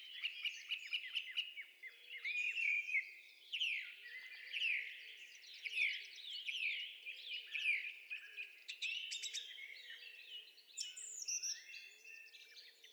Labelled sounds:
Song Thrush (Turdus philomelos)
- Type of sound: song